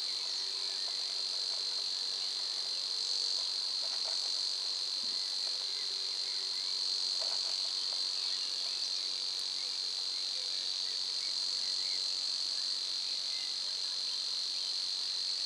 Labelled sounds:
Savi's Warbler (Locustella luscinioides)